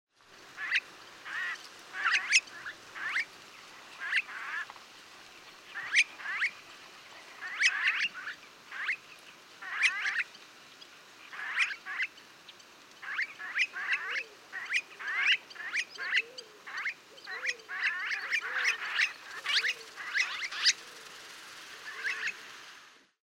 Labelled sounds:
Wattled Starling (Creatophora cinerea)
- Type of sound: call
- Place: Bilen Lodge area, Ethiopia
- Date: 2015-12-06 17:00